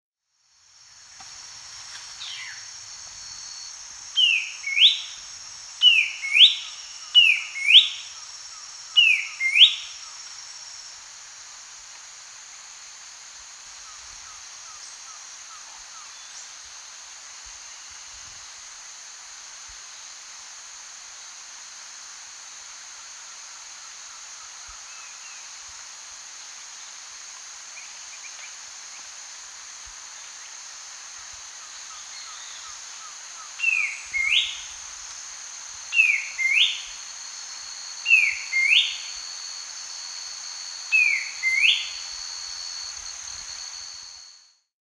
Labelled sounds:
Varzea Schiffornis (Schiffornis major)
- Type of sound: song
- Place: Reserva Natural Palmarí, Río Javarí, Amazonas, Brazil
- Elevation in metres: 50
- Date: 2010-08-10 8:00